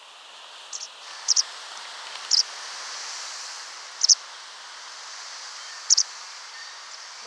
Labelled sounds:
White Wagtail (Motacilla alba)
- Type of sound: flight call
- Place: Rif, Iceland
- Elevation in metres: 10
- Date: 2018-07-17 18:00